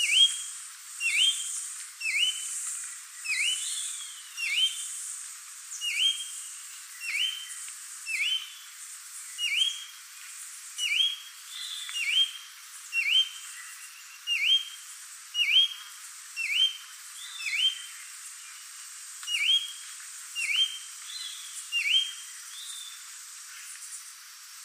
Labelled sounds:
Green-backed Becard (Pachyramphus viridis)